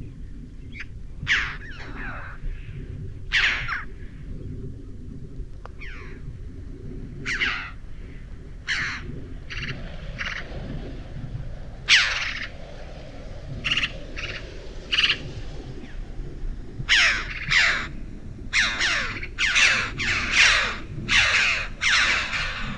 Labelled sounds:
Red-billed Chough (Pyrrhocorax pyrrhocorax)
- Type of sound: flight call